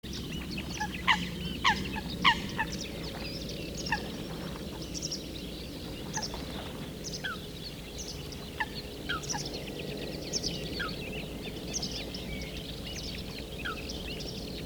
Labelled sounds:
White Wagtail (Motacilla alba)
- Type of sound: call
- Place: Priyutnoye, Priyutnenskiy rayon, Respublika Kalmykiya, Russian Federation
- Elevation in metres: 20
- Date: 2017-04-14 07:30